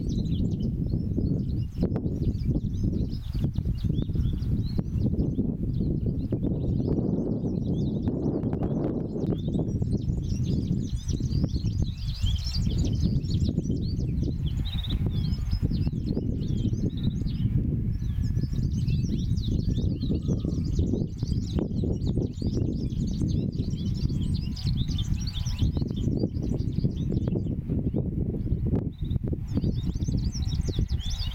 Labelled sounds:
Cape Canary (Serinus canicollis)
- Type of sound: song